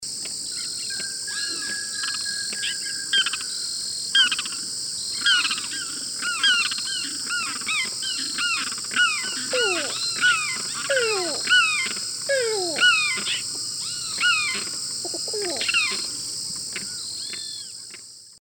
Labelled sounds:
Limpkin (Aramus guarauna)
- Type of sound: call
- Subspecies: guarauna
- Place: Aquidauana, MS. Fazenda Aguapé, Brazil
- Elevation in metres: 128
- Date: 2004-07-15 07:12